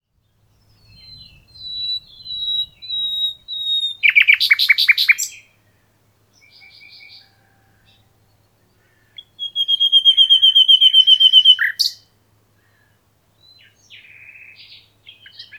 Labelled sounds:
Common Nightingale (Luscinia megarhynchos)
- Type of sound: song
- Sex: male
- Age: adult
- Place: Acquapendente, Province of Viterbo, Lazio, Italy
- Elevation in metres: 400
- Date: 2023-05-22 12:30